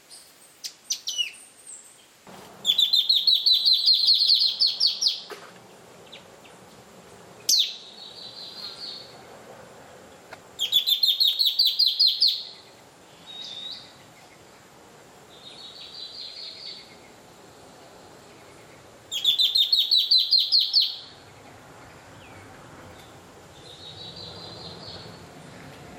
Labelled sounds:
Black-throated Antbird (Myrmophylax atrothorax)
- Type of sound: call, duet, song
- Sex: male
- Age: adult
- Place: Sinop, Mato Grosso, Estrada Clotilde2 Brejo, Brazil
- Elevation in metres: 360
- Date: 2023-02-19 11:36
- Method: in the hand